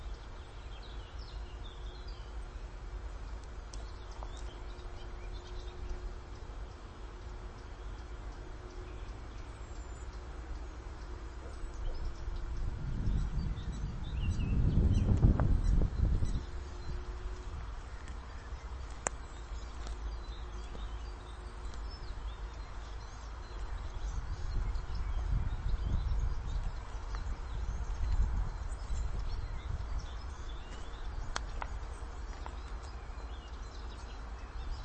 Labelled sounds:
Icterine Warbler (Hippolais icterina)
- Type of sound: song
- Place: Gmina Kęty (near Kęty), Powiat oświęcimski, Małopolskie, Poland
- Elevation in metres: 280
- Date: 2021-05-07 12:30